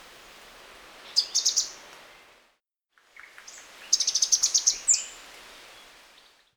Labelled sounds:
Crimson-backed Sunbird (Leptocoma minima)
- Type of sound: call
- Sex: male
- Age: adult
- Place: Porora, India
- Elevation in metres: 50
- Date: 2023-04-08 14:25
- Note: Foraging in the foliage